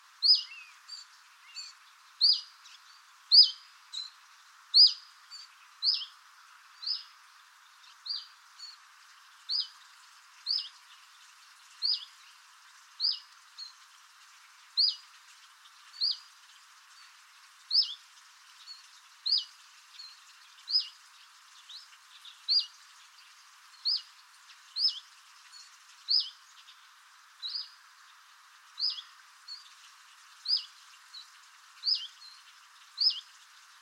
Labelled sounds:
Common Chiffchaff (Phylloscopus collybita)
- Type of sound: alarm call
- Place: Balsfjord kommune, Troms, Norway
- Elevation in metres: 30
- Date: 2008-06-24 21:30